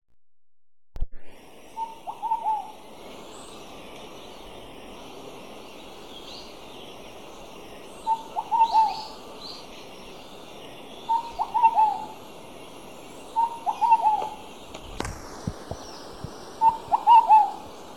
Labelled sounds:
Ruddy Pigeon (Patagioenas subvinacea)
- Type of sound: song
- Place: Kakintú, Chiriqui, Panama
- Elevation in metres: 1100
- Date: 2011-03-27 14:00